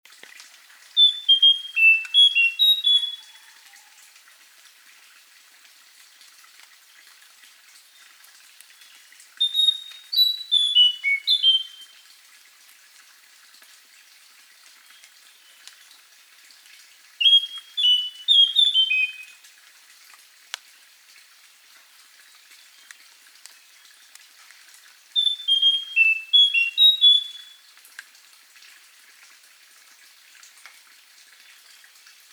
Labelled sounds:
Lesser Ground Robin (Amalocichla incerta)
- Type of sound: song
- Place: nr German Camp, Syoubri, Arfak Mountains, Indonesia
- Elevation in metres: 2000
- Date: 2018-11-20 15:10